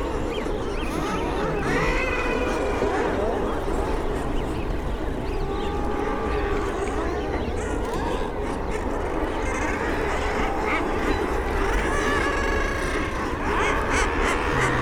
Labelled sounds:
Common Murre (Uria aalge)